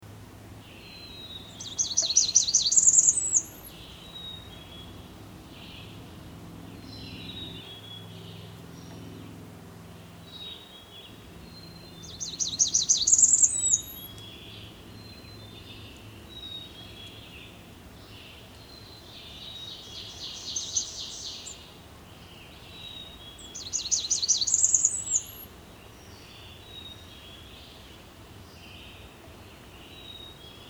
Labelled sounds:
Blackburnian Warbler (Setophaga fusca)
- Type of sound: song
- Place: Lancy Brook Wetlands Brookline / Mason, Hillsborough County, New Hampshire, United States
- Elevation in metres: 110
- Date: 2019-05-27 10:00